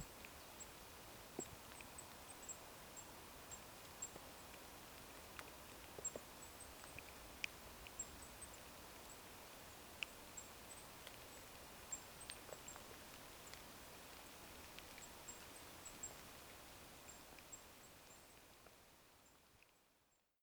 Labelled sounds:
Goldcrest (Regulus regulus)
- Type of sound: call